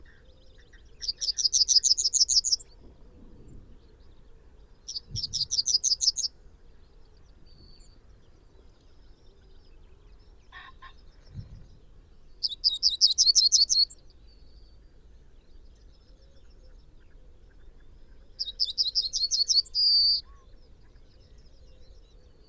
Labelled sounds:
Yellowhammer (Emberiza citrinella)
- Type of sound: song
- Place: Ryedale District (near West Lutton), North Yorkshire, England, United Kingdom
- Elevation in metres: 100
- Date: 2015-03-08 07:08